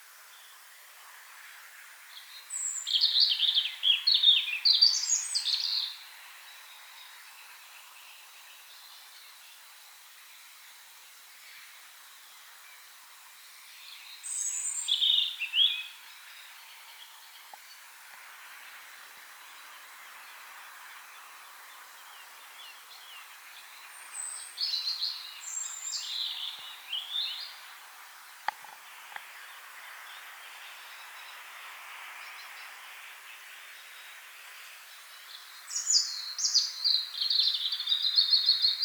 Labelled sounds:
European Robin (Erithacus rubecula)
- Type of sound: song
- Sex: male
- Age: adult
- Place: Gmina Podegrodzie (near Podegrodzie), nowosądecki, Małopolskie, Poland
- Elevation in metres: 300
- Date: 2021-06-23 10:30